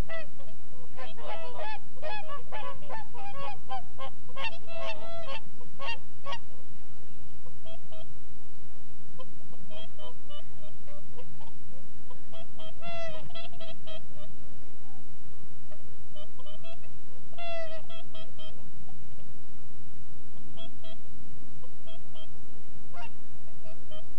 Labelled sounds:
Whooper Swan (Cygnus cygnus)
- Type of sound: nocturnal flight call